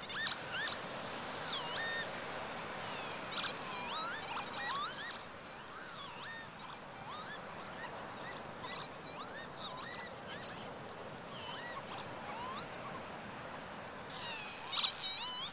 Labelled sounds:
Northern Lapwing (Vanellus vanellus)
- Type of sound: nocturnal flight call